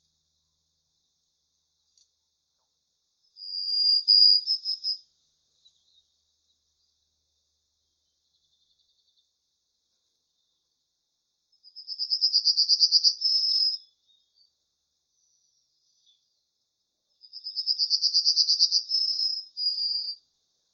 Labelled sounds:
Yellowhammer (Emberiza citrinella)
- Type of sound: song